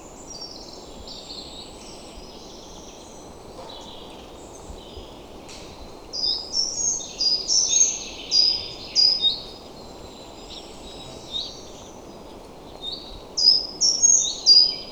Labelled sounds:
Short-toed Treecreeper (Certhia brachydactyla)